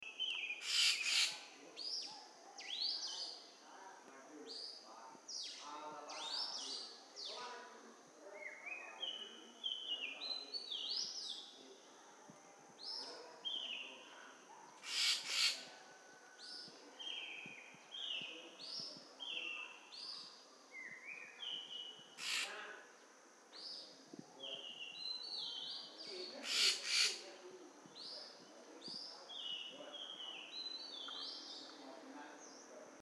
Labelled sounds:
Racket-tailed Treepie (Crypsirina temia)
- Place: Cuc Phuong NP, Vietnam
- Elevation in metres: 150
- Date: 2011-02-21 16:15
- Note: In the Botanical Gardens near HQ. On recording I consider Racket-tailed Treepie or a drongo. The RTT was quite common there! ID Marc Anderson